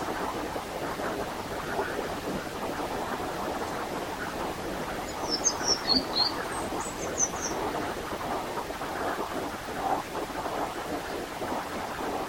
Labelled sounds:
Semicollared Flycatcher (Ficedula semitorquata)